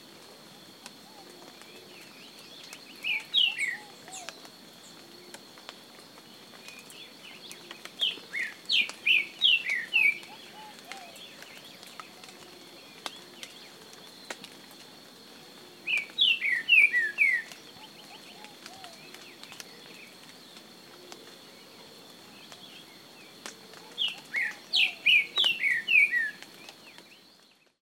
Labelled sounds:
Streaked Saltator (Saltator striatipectus)
- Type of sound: song